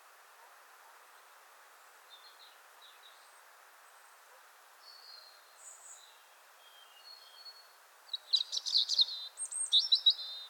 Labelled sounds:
European Robin (Erithacus rubecula)
- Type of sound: song